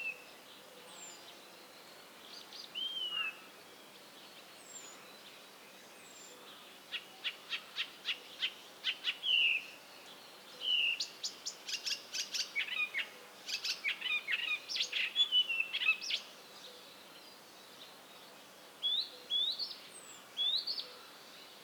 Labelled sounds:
Icterine Warbler (Hippolais icterina)
- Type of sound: song